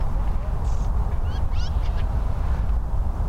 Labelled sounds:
Fieldfare (Turdus pilaris)
- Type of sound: flight call
- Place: Chaudfontaine, Liège, Wallonie, Belgium
- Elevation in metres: 100
- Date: 2022-10-19 10:00